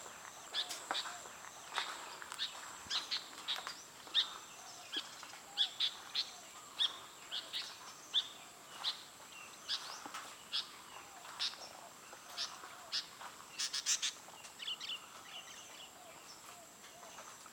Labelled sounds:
Sooty-headed Bulbul (Pycnonotus aurigaster)
- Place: Tambon Khlong Lan Phatthana, Amphoe Khlong Lan, Chang Wat Kamphaeng Phet, Thailand
- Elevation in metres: 160
- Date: 2019-07-21 15:30
- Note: Same birds as XC607247